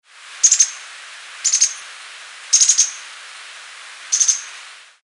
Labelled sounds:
Sharp-tailed Streamcreeper (Lochmias nematura)
- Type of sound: call
- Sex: female, male
- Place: PN Itatiaia, Rio de Janeiro, Brazil
- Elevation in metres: 900
- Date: 2000-07-21 09:30
- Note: Calls of one bird of unknown sex, near a small stream